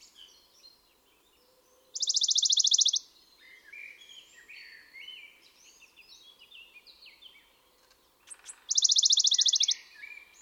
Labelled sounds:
Western Bonelli's Warbler (Phylloscopus bonelli)